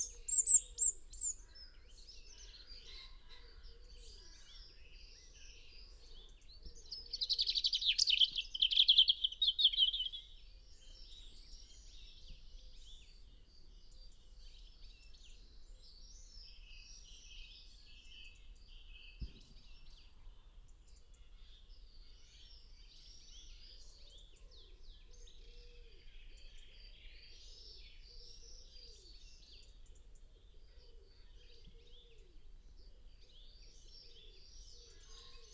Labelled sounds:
European Robin (Erithacus rubecula)
- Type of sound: song
- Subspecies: melophilus
- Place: Ryedale District (near West Lutton), North Yorkshire, England, United Kingdom
- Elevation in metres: 100
- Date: 2018-04-08 06:36